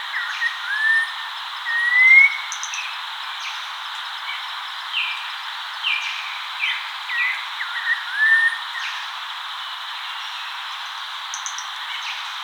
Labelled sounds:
Tanzanian Illadopsis (Illadopsis distans)